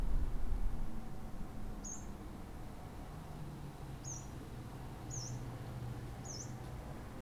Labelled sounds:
Yellow-browed Warbler (Phylloscopus inornatus)
- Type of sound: call
- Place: Újezd, Zlín, Zlínský kraj, Czech Republic
- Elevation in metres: 440
- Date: 2018-10-10 14:29
- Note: Olympus LS-11. Habitat: garden in the village. This bird was here a few days. He hunted, spontaneously called and once sang